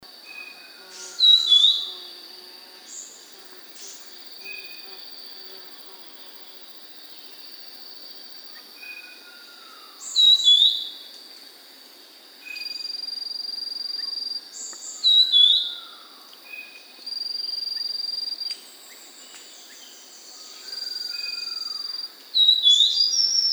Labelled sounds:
Bornean Black-capped Babbler (Pellorneum capistratoides)
- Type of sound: song
- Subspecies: morrelli
- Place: Bakalalan to Mt Murud trail, Sarawak, Malaysia
- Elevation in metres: 1100
- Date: 2014-04-13 07:24